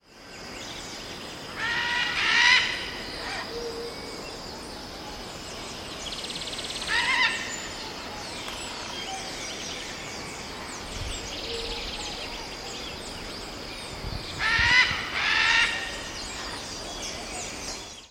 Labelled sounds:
Military Macaw (Ara militaris)
- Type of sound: song
- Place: Altamira Edo Barinas, Venezuela
- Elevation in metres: 750
- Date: 2010-02-03 00:00